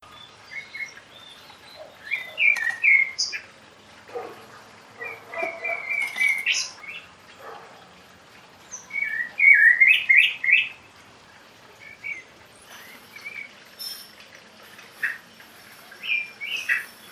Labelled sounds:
Pale-breasted Thrush (Turdus leucomelas)
- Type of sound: song
- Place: Setor Samambaia, mata seca, perto da UFG-Agronomia, Goiânia-Goiás, Brazil
- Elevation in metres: 750
- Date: 2019-09-29 8:00